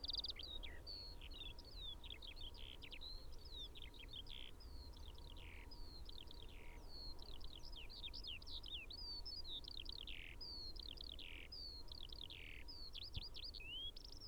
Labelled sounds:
Eurasian Skylark (Alauda arvensis)
- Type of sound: song